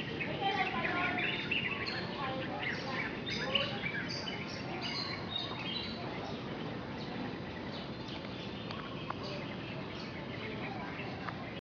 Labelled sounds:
Yellow-vented Bulbul (Pycnonotus goiavier)
- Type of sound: call